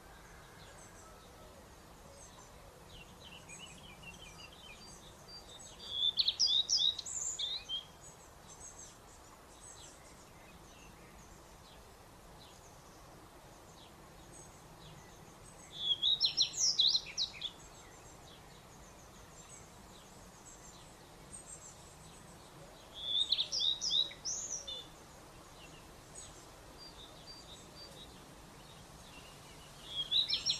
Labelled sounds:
Common Redstart (Phoenicurus phoenicurus)
- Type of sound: song